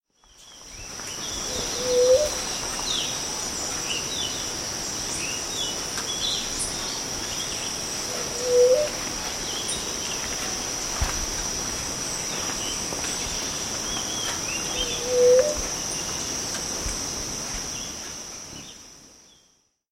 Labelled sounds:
White-tipped Dove (Leptotila verreauxi)
- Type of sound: song
- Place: Altamira Edo Barinas, Venezuela
- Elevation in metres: 850
- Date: 2012-11-28 00:00